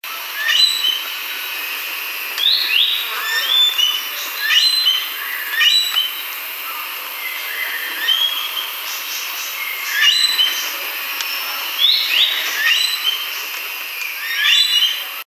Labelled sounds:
Indochinese Green Magpie (Cissa hypoleuca)
- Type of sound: call
- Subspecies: chauleti
- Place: Vietnam Bach Ma, Vietnam
- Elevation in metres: 1200
- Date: 2009-03-06